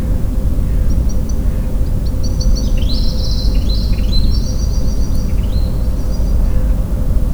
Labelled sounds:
Common Blackbird (Turdus merula)
- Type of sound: alarm call, call
- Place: Dziki Park Angielski na Gocławiu (near Warszawa), Warszawa, Mazowieckie, Poland
- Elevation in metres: 80
- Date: 2024-03-14 03:30